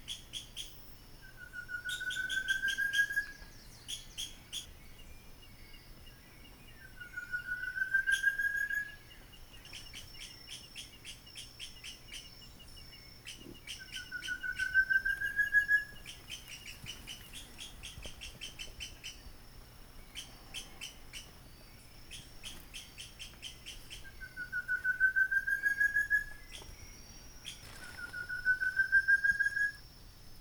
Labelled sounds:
Thicket Antpitta (Hylopezus dives)
- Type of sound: song